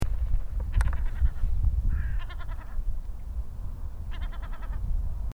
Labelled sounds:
Yellow-legged Gull (Larus michahellis)
- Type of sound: flight call
- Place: Rutland, England, United Kingdom
- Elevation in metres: 90
- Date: 2022-12-11 10:00